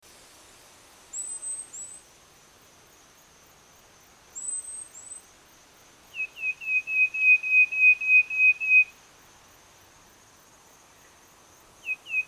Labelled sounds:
Spotted Quail-thrush (Cinclosoma punctatum)
- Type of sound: call, song
- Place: Kings Tableland Road, Wentworth Falls, New South Wales, Australia
- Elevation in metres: 850
- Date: 2016-01-10 11:15
- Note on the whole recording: songs and calls from a male bird that was perched mostly hidden and low in dense growth in tall, mixed forest